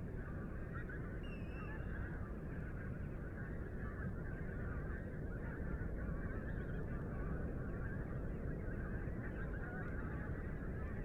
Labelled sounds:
Pink-footed Goose (Anser brachyrhynchus)